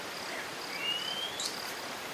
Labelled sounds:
Grey-capped Tyrannulet (Phyllomyias griseocapilla)
- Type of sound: call
- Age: adult
- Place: São Bento do Sul, Estrada do tropeiro, Santa Catarina, Brazil
- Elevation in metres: 120
- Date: 2022-05-14 13:29